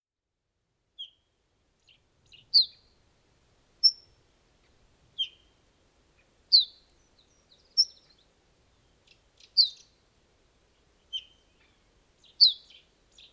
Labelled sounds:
Ortolan Bunting (Emberiza hortulana)
- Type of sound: call
- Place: Hössjö, Umeå, Västerbottens län, Sweden
- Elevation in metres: 80
- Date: 2020-05-22 10:00